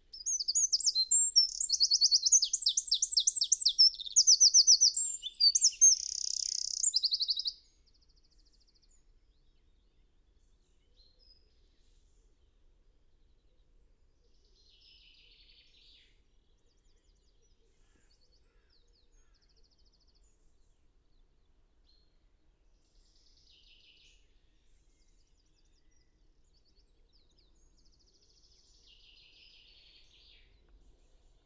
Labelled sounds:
Eurasian Wren (Troglodytes troglodytes)
- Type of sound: song